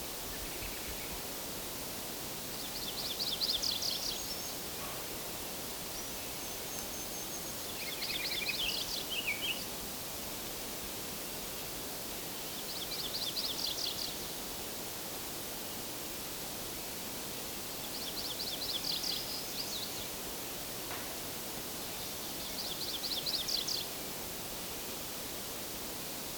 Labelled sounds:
MacGillivray's Warbler (Geothlypis tolmiei)
- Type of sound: song
- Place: Winona Lake GNP, Flathead County, Montana, United States
- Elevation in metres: 1100
- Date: 2017-06-17 12:37